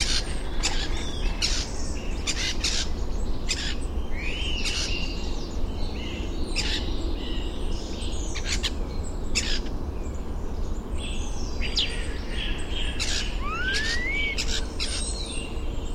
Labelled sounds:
Common Starling (Sturnus vulgaris)
- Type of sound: song
- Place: Valle du Gesvres entre pont de Massigné y Pont de Forges, La Chapelle-sur-Erdre, Loire-Atlantique, Pays de la Loire, France
- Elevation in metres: 20
- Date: 2016-01-06 09:30